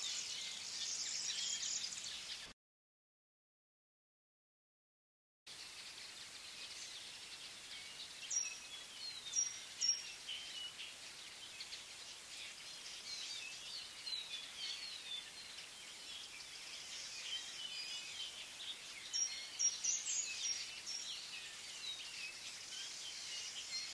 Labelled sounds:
Short-toed Treecreeper (Certhia brachydactyla)